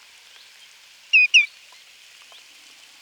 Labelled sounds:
Common Greenshank (Tringa nebularia)
- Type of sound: call
- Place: Nordfriesland (near Tönning), Schleswig-Holstein, Germany
- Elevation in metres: 0
- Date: 2023-08-24 19:00